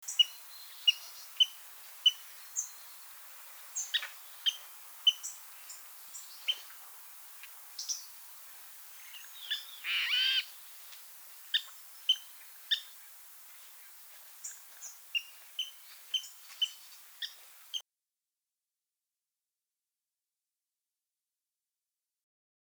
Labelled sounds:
Water Rail (Rallus aquaticus)
- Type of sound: call
- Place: Zellsee Südteich, Weilheim-Schongau (near Wessobrunn), Oberbayern, Bayern, Germany
- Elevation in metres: 600
- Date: 2019-08-04 09:12
- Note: I'm not shure, if the sharp calls are elements with song quality